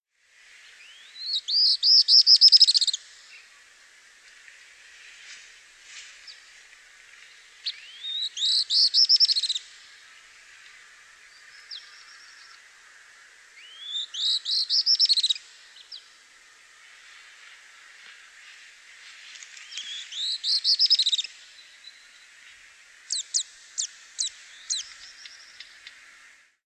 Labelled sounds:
Rusty-fronted Canastero (Asthenes ottonis)
- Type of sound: song
- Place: Huacarpay lake, Cuzco, Peru
- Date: 2009-07-18 08:00
- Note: ID certainty 100%. (Archiv. tape 541 side A track 5 seq. A)